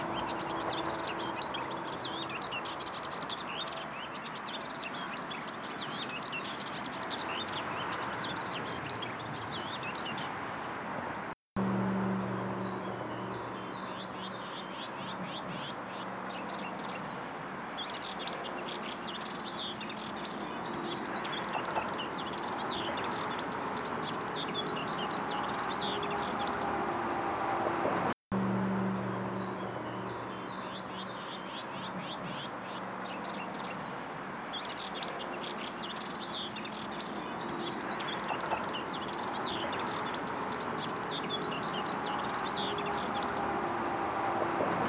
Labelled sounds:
Melodious Warbler (Hippolais polyglotta)
- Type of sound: song